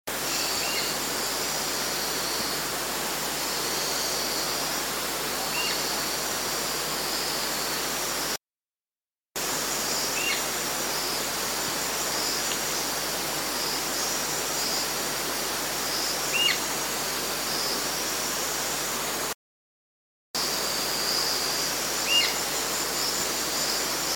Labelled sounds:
Amazonian Royal Flycatcher (Onychorhynchus coronatus)
- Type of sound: song
- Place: Madre Selva II, Rio Orosa, Loreto, Peru
- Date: 1996-08-17